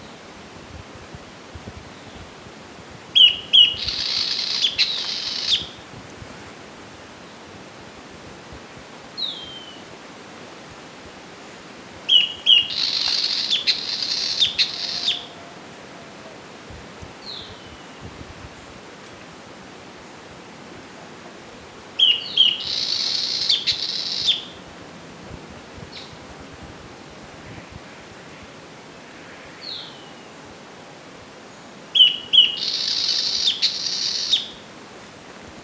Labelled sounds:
Klages's Antbird (Drymophila klagesi)
- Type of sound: song
- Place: Ocaña, North Santander, Colombia
- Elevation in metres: 1600
- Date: 2021-11-30 09:00